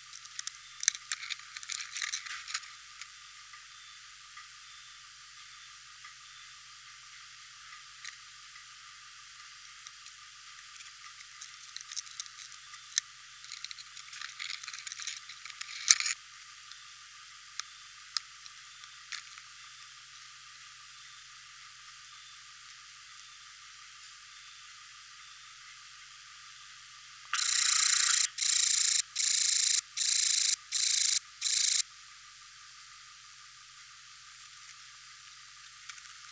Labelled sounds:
Gavrogo Bush-cricket (Rhacocleis crypta)
- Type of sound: calling song